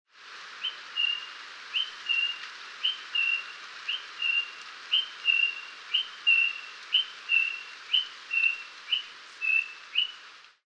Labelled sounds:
Greater Honeyguide (Indicator indicator)
- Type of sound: song
- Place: Kasanka National Park, Northern Province, Zambia
- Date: 2016-09-21 15:00